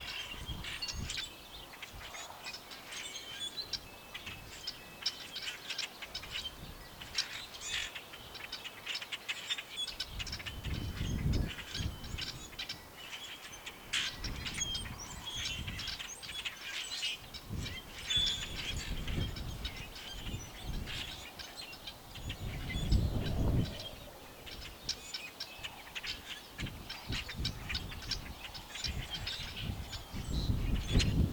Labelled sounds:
Common Grackle (Quiscalus quiscula)
- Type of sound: call, song
- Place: Cut Bank, Glacier County, Montana, United States
- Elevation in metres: 1100
- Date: 2017-04-21 17:27